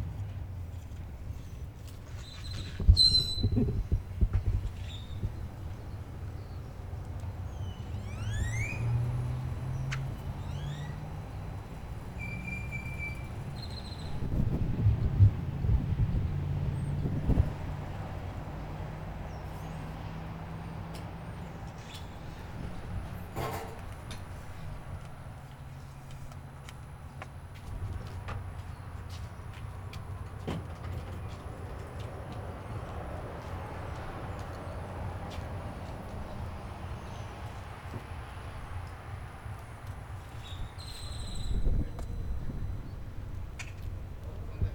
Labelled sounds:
Great-tailed Grackle (Quiscalus mexicanus)
- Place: Galveston, Galveston County, Texas, United States
- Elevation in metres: 0
- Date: 2021-11-08 11:30